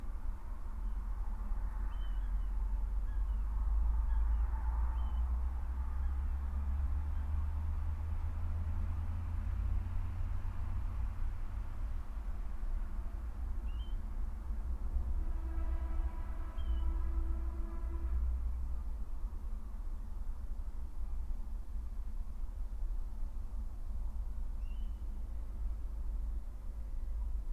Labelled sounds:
European Golden Plover (Pluvialis apricaria)
- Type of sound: nocturnal flight call
- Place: Great Britain, North Yorkshire, England, United Kingdom
- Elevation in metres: 30
- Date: 2021-02-25 00:30